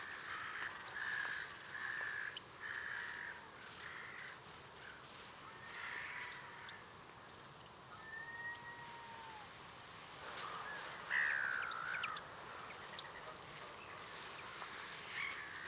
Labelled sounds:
Yellowhammer (Emberiza citrinella)
- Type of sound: flight call
- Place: Arrondissement d'Abbeville (near Fort-Mahon-Plage), Somme, Hauts-de-France, France
- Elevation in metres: 10
- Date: 2023-02-04 14:00